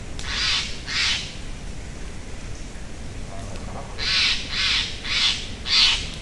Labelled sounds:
Steller's Jay (Cyanocitta stelleri)
- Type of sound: call
- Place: Martinez, Contra Costa County, California, United States
- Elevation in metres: 150
- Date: 2018-03-03 13:30